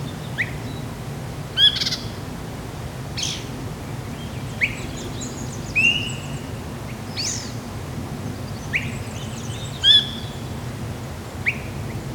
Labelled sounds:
Swainson's Thrush (Catharus ustulatus)